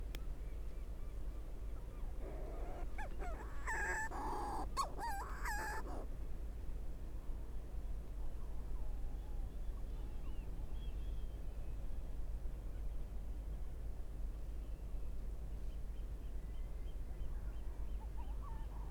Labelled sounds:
Manx Shearwater (Puffinus puffinus)
- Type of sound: call, song
- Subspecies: puffinus
- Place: Skokholm Island, Pembrokeshire, Wales, United Kingdom
- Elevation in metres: 30
- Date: 2016-05-22 00:25